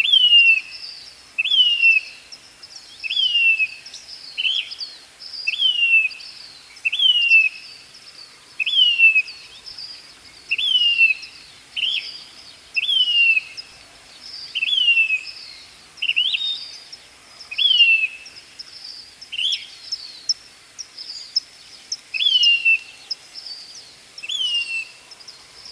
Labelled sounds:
Say's Phoebe (Sayornis saya)
- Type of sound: song